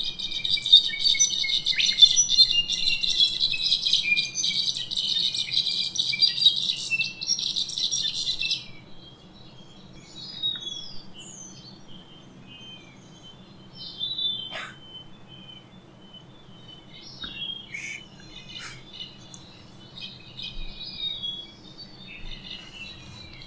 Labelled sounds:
Brown-backed Solitaire (Myadestes occidentalis)
- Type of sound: song